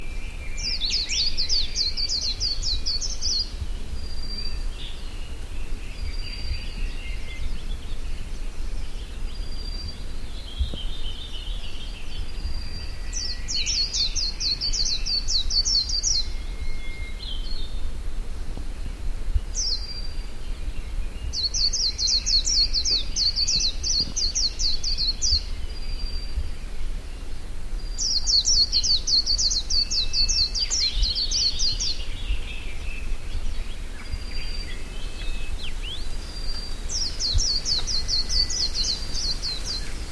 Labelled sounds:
Warbling White-eye (Zosterops japonicus)
- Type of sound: song
- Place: Hunan province, Bai Yun Zhen, China
- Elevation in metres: 150
- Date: 2010-06-26